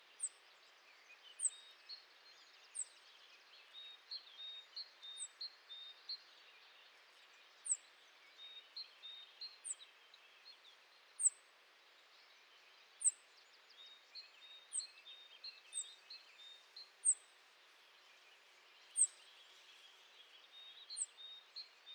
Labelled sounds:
Rock Bunting (Emberiza cia)
- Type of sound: call, flight call
- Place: Le Reposoir, Haute-Savoie, Auvergne-Rhône-Alpes, France
- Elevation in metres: 1400
- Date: 2020-06-15 07:30